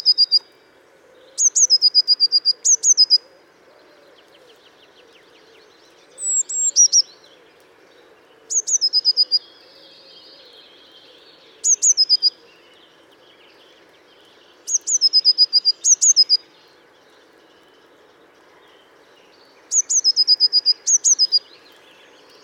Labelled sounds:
Eurasian Blue Tit (Cyanistes caeruleus)
- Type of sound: song